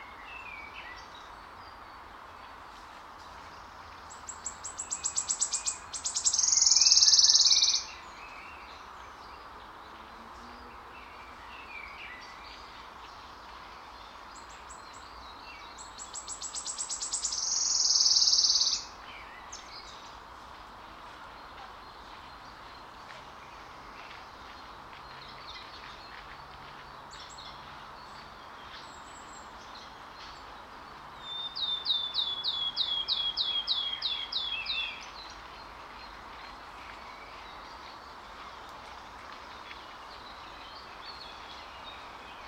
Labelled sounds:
Wood Warbler (Phylloscopus sibilatrix)
- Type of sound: song